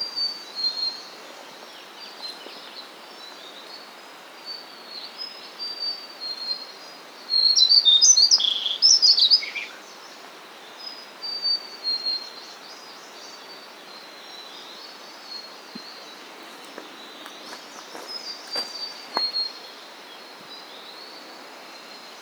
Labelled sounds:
Himalayan Shortwing (Brachypteryx cruralis)
- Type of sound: song